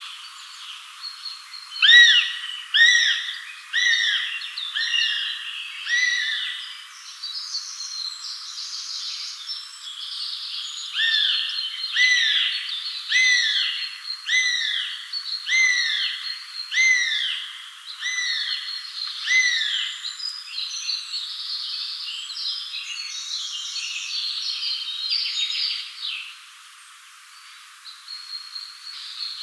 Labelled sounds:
Eurasian Sparrowhawk (Accipiter nisus)
- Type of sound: begging call, call
- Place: Augsburger Stadtwald, Augsburg, Bayerisch Schwaben, Germany
- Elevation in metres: 500
- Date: 2013-07-17 07:30
- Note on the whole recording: Maybe young bird- the pauses are originaly a bit longer. in mixed forest